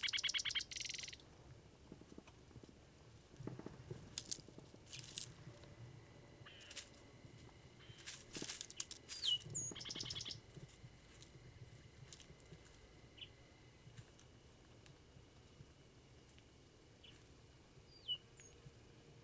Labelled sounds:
Green-tailed Towhee (Pipilo chlorurus)
- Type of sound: song